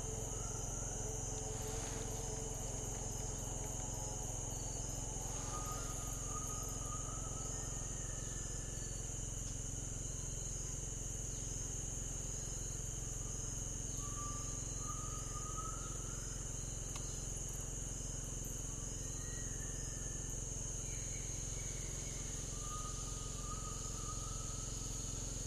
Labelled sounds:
Undulated Tinamou (Crypturellus undulatus)
- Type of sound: song